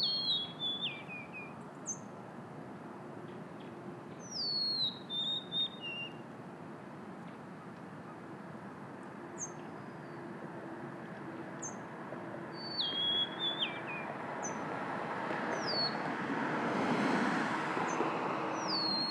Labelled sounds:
Golden-crowned Sparrow (Zonotrichia atricapilla)
- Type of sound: song